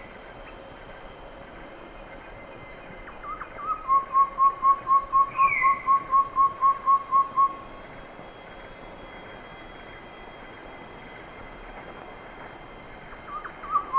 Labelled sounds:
Black-throated Babbler (Stachyris nigricollis)
- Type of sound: song